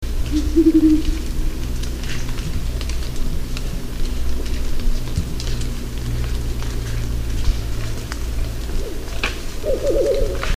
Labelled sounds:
Brown Wood Owl (Strix leptogrammica)
- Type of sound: song
- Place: Lava, Darjeeling, West Bengal, India
- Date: 2006-01-22